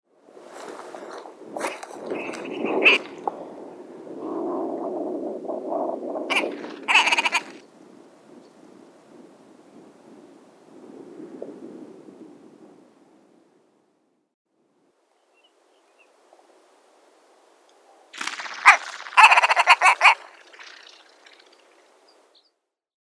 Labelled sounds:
Willow Ptarmigan (Lagopus lagopus)
- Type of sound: call
- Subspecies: brevirostris
- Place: Rachmanovskiy lake, Altai, Kazakhstan
- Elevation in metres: 2436
- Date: 2013-07-02 15:40
- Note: Cutted out long silence